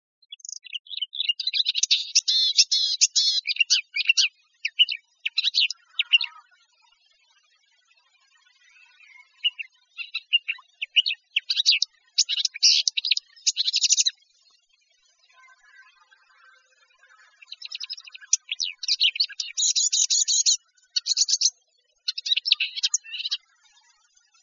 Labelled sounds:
Marsh Warbler (Acrocephalus palustris)
- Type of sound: song
- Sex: male
- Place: Berlare, East Flanders, Flemish Region, Belgium
- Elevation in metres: 0
- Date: 2006-06-25 16:00
- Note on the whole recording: Locatie: Kalkense Meersen, scherenmeersen, rietboorden en sloten in hooiland